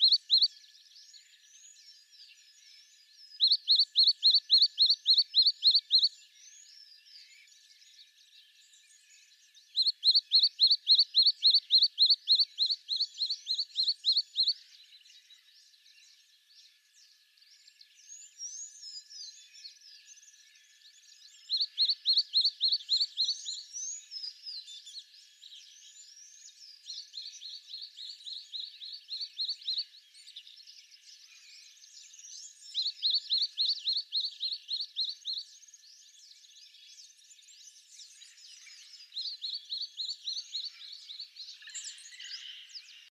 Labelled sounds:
Masked Gnatcatcher (Polioptila dumicola)
- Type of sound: song